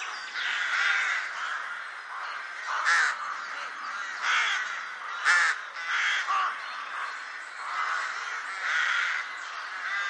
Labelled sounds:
Rook (Corvus frugilegus)